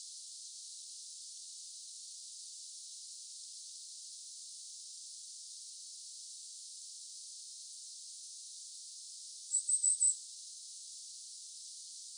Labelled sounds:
Coal Tit (Periparus ater)
- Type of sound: call